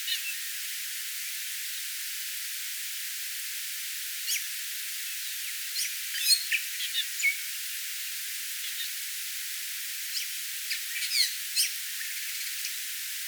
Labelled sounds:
Austral Blackbird (Curaeus curaeus)
- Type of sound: song